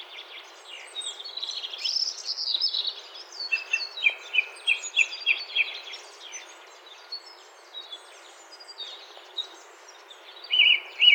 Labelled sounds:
Song Thrush (Turdus philomelos)
- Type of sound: song